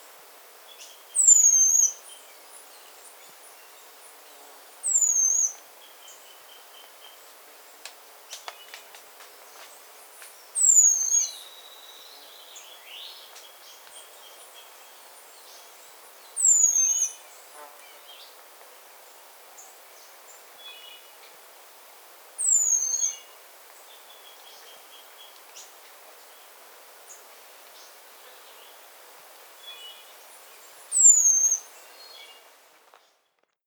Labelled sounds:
Purplish-mantled Tanager (Iridosornis porphyrocephalus)
- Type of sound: song
- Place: RNA Arrierito Anqioqueño, Anorí, Antioquia, Colombia
- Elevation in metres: 1600
- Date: 2020-03-10 09:00
- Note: same ind. as XC534016